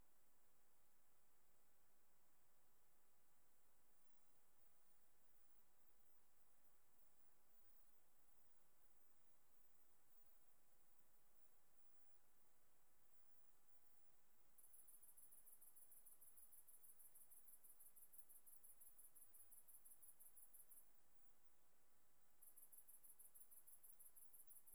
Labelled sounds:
Great Green Bush-cricket (Tettigonia viridissima)
- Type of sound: calling song
- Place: Plasmolen Riethorsterweg, Netherlands
- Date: 2020-08-29 20:57